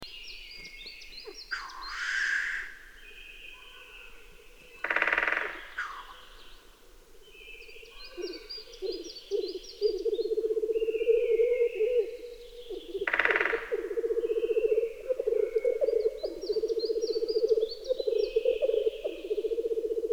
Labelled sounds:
Black Grouse (Lyrurus tetrix)
- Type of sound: advertising call
- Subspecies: viridanus
- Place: Dzhukey, Kazakhstan
- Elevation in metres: 398
- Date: 2011-05-07 06:01